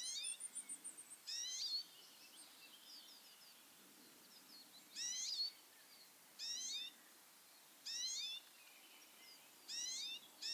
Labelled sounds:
Lesser Redpoll (Acanthis cabaret)
- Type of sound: call